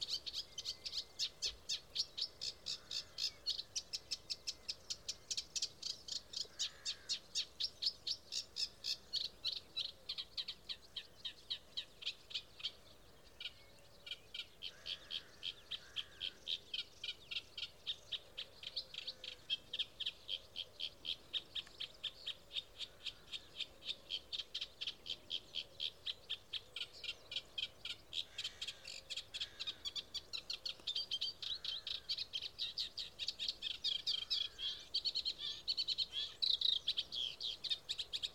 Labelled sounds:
Eurasian Reed Warbler (Acrocephalus scirpaceus)
- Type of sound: song
- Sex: male
- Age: adult
- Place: Ballycotton, County Cork, Ireland
- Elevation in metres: 0
- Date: 2020-06-18 08:30